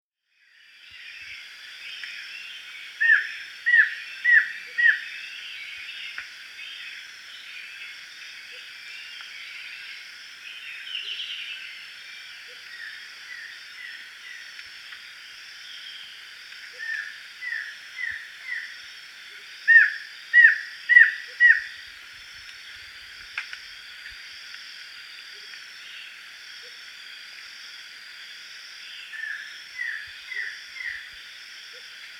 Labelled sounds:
Uniform Antshrike (Thamnophilus unicolor)
- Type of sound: song
- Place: PN Tatamá, Montezuma trail near Pueblo Rico, Risaralda, Colombia
- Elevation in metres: 1600
- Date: 2010-01-01 10:45